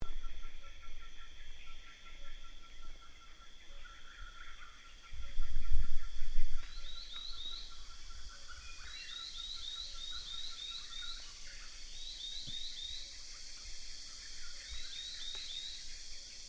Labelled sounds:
Red-bellied Paradise Flycatcher (Terpsiphone rufiventer)
- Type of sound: call
- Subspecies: neumanni
- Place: Site S8, Wele-Nzas, Equatorial Guinea
- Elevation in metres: 550
- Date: 2014-12-17 10:30
- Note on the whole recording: Starts late in the recording at 0:06. Calling in mature secondary forest within some abandoned farms